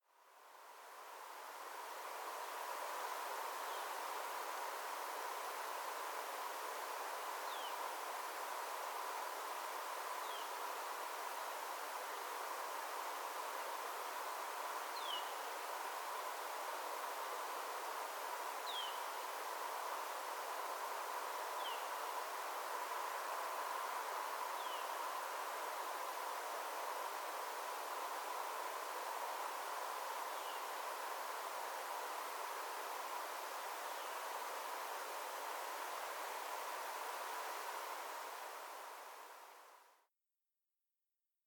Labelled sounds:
Snow Bunting (Plectrophenax nivalis)
- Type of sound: nocturnal flight call
- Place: Stockholm, Stockholm Municipality, Stockholms län, Sweden
- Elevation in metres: 40
- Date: 2020-10-20 04:00